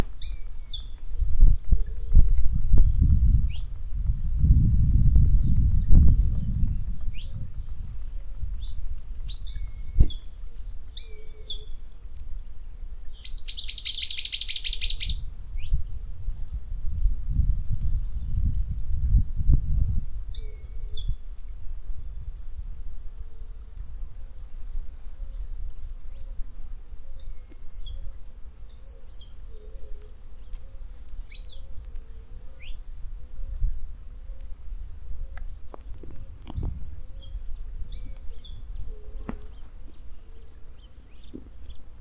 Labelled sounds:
Short-tailed Hawk (Buteo brachyurus)
- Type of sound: call, flight call
- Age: juvenile
- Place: Botucatu, São Paulo, Brazil
- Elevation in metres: 850
- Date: 2019-01-10 09:30
- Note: Morfo claro